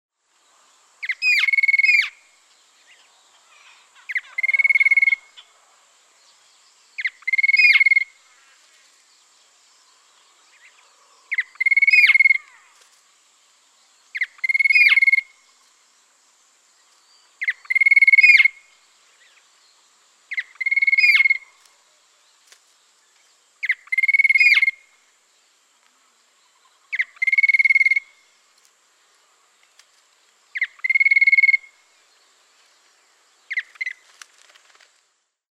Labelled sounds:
Brubru (Nilaus afer)
- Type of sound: song
- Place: Roy's Rest Camp, Namibia
- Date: 2016-11-22 10:00